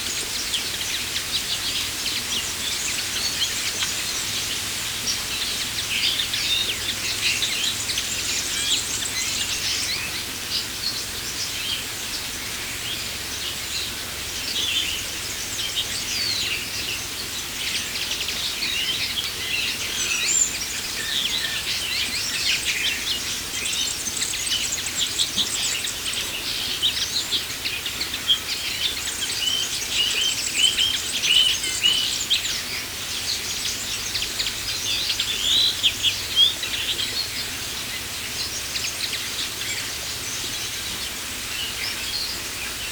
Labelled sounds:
Common Linnet (Linaria cannabina)
- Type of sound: song